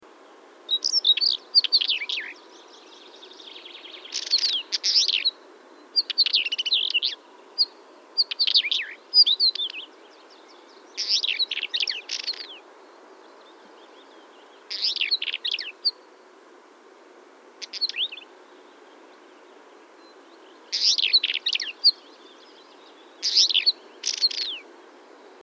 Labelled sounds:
Northern Wheatear (Oenanthe oenanthe)
- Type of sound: loud song
- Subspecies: oenanthe
- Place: Aekingerzand/Kale Duinen, NP Drents-Friese Wold, prov. of Drente, Netherlands
- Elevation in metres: 50
- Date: 2009-04-30 13:15
- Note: Bird seen, 2nd cy male. Bird banded as nestling 2008, resighted early april 09 in Wageningen (app. 120km south) and mid april back at its place of birth as an, as yet, unpaired male! High-pass filtered at 300Hz